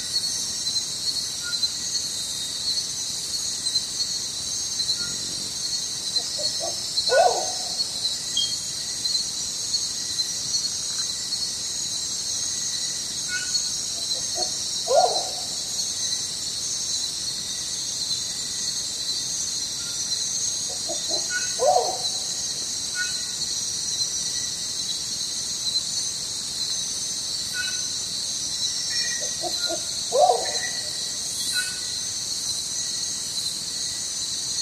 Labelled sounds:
Black-banded Owl (Strix huhula)